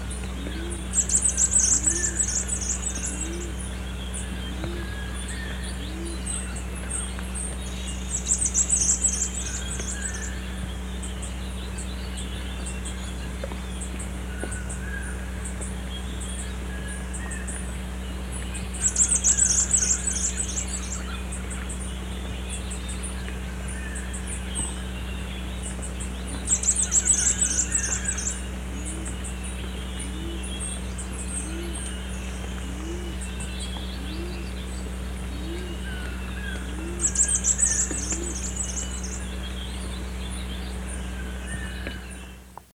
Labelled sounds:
Blue-capped Tanager (Sporathraupis cyanocephala)
- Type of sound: song